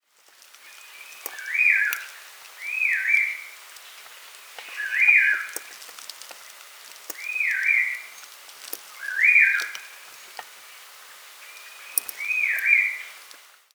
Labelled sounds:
Assam Laughingthrush (Trochalopteron chrysopterum)
- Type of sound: call
- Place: Gaoligongshan National Nature Reserve, China
- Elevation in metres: 1800
- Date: 2019-12-28 13:00